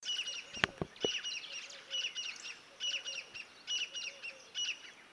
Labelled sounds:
Crested Francolin (Ortygornis sephaena)
- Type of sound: song
- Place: Galdessa Camp, Tsavo East, Taita-Taveta County, Kenya
- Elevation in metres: 340
- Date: 2015-10-24 06:30